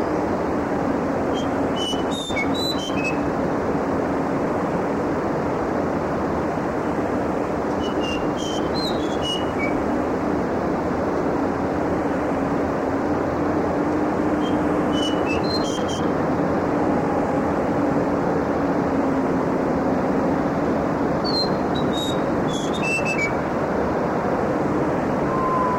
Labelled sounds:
Lesser Ground Robin (Amalocichla incerta)
- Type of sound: song